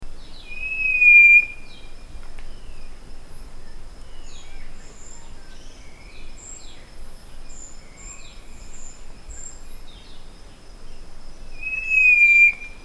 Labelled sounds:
Chestnut-bellied Monarch (Monarcha castaneiventris)
- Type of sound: call
- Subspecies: castaneiventris
- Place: c2km SW of Tiratonga, Isabel Province, Solomon Islands
- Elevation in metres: 650
- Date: 2015-09-24 07:08